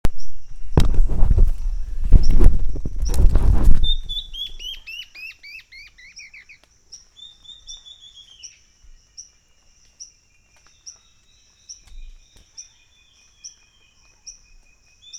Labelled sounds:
Southern Chestnut-tailed Antbird (Sciaphylax hemimelaena)
- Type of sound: song
- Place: Peru
- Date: 2007-12-17
- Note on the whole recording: track T1722